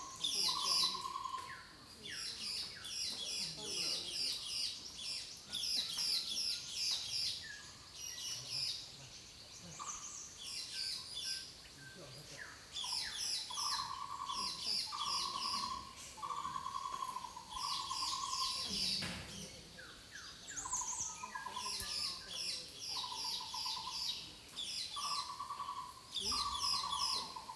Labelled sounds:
Sultan Tit (Melanochlora sultanea)
- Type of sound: call
- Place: Ming Feng boardwalk trail at Jianfengling, Hainan Sheng, China
- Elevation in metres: 950
- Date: 2024-02-28 08:00